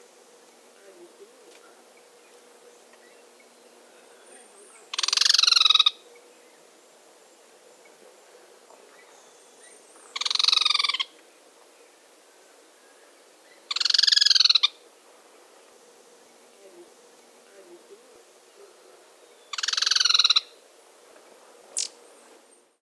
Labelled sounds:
Striped Treehunter (Thripadectes holostictus)
- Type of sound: call